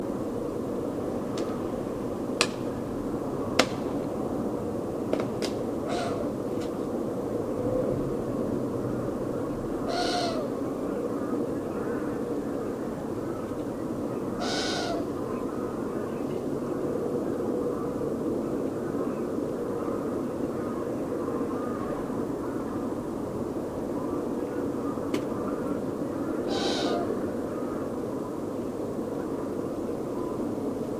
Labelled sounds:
Long-eared Owl (Asio otus)
- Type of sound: call
- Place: Driel, Overbetuwe, Gelderland, Netherlands
- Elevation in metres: 10
- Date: 2017-12-15 02:15